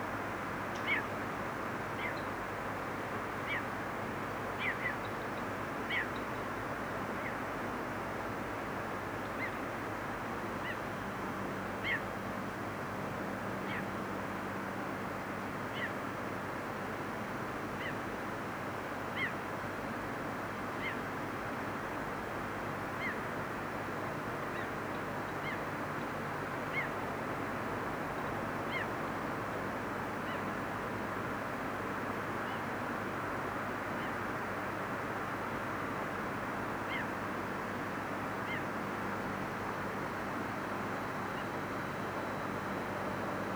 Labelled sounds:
Short-eared Owl (Asio flammeus)